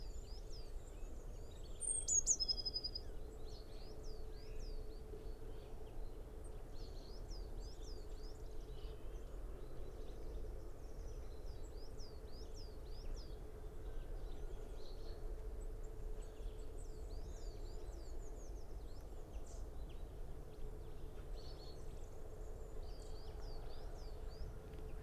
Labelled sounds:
Eurasian Blue Tit (Cyanistes caeruleus)
- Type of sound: song
- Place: Ryedale District (near West Lutton), North Yorkshire, England, United Kingdom
- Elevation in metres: 100
- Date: 2017-01-30 08:13